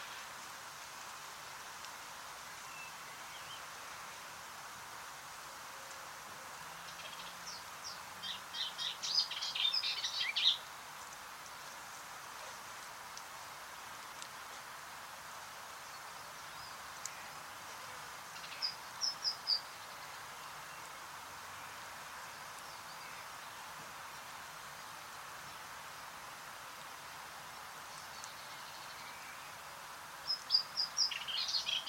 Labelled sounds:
Melodious Warbler (Hippolais polyglotta)
- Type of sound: song